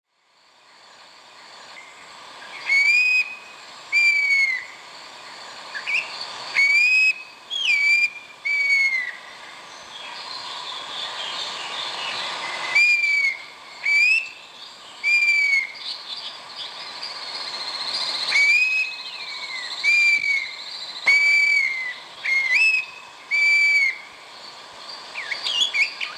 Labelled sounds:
Falcated Wren-Babbler (Ptilocichla falcata)
- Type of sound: song
- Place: Palawan, Philippines